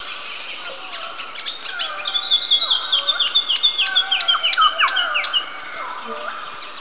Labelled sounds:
Large-billed Gerygone (Gerygone magnirostris)
- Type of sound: song
- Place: Waam, Wasur NP, Indonesia
- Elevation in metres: 11
- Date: 2019-08-28 07:24